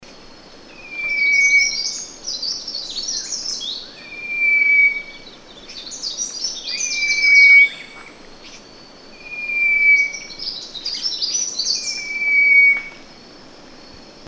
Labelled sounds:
Chestnut-bellied Monarch (Monarcha castaneiventris)
- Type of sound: song
- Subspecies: castaneiventris
- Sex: male
- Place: Chupukama Ridge Guadalcanal 1320m, Solomon Islands
- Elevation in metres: 1320
- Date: 2015-09-15 08:03
- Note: Probably same male as XC284109 [Thanks to AMNH for allowing me to join their CEPF-funded expedition]